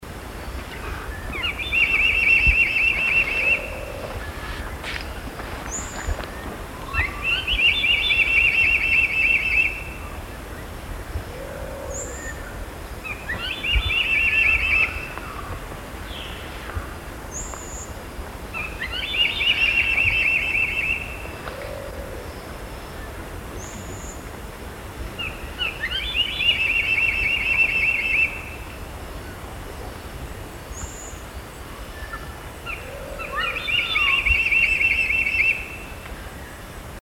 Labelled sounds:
Yellow-bibbed Lory (Lorius chlorocercus)
- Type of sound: call, calls from perch
- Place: Mt Austen, Guadalcanal, Solomon Islands
- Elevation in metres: 360
- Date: 2006-11-20 06:22